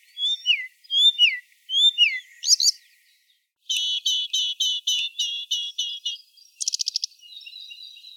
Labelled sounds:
Kalahari Scrub Robin (Cercotrichas paena)
- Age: adult
- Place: City of Matlosana, Southern DC, North West, South Africa
- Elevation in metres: 1400
- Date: 2020-09-24 06:30